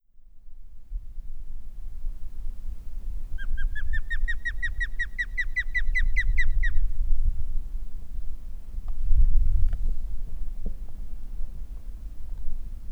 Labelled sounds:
Western Osprey (Pandion haliaetus)
- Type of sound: call
- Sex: female
- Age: adult
- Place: Sharma, Duba, Tabuk Province, Saudi Arabia
- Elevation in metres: 0
- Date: 2023-03-24 08:30
- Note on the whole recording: Location given is not the exact location where the recording was made, but the general area is correct. Calls from female at nest. Two cuts, taken several minutes apart, included here with short gap in between